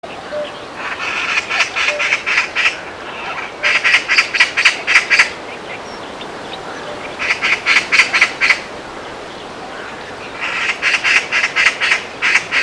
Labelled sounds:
Oriental Magpie (Pica serica)
- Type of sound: alarm call
- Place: Spasskiy rayon, Primorskiy kray, Russian Federation
- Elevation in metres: 80
- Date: 2015-05-22 09:30